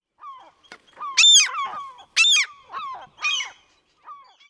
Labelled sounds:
Common Gull (Larus canus)
- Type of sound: alarm call, call, flight call
- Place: Holm, Øksnes, Nordland, Norway
- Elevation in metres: 0
- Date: 2021-06-12 19:45